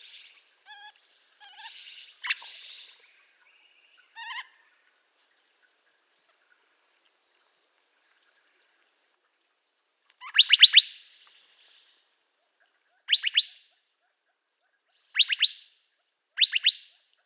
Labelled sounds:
Curve-billed Thrasher (Toxostoma curvirostre)